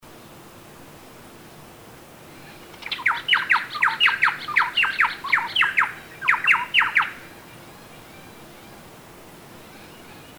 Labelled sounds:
Thrush-like Wren (Campylorhynchus turdinus)
- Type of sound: duet
- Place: Zamora-Chinchipe: 'Cabañas Yankuam' 2 km S Las Orchideas, Nangaritza Valley, Ecuador
- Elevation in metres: 887
- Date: 2010-08-09 06:15